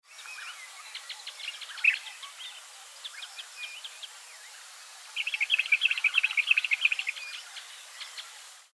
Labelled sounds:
Dark-capped Bulbul (Pycnonotus tricolor)
- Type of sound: song
- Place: Bugungu Airstrip, Murchinson Falls National Park, Uganda
- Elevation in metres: 750
- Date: 2015-03-12 07:46